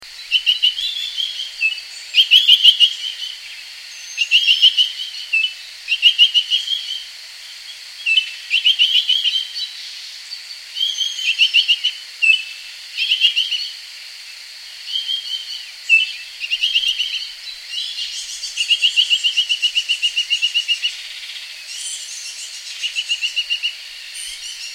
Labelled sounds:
Baltimore Oriole (Icterus galbula)
- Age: juvenile
- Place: Lower Moreland (near Huntingdon Valley), Montgomery, Pennsylvania, United States
- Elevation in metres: 40
- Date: 2013-06-08 07:30
- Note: with adult male calls